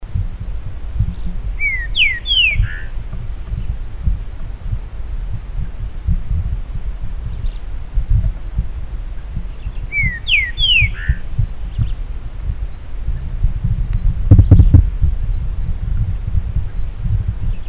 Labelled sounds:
Green-winged Saltator (Saltator similis)
- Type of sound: call, song
- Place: Serra do Mar State Park. Curucutú, Brazil
- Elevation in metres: 800
- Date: 2010-10-10 08:30